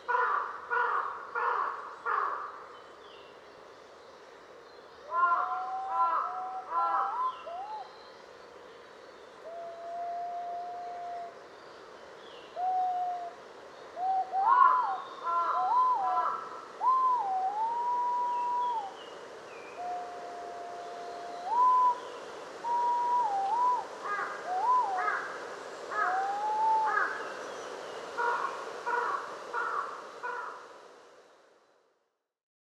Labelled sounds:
White-bellied Green Pigeon (Treron sieboldii)
- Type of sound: song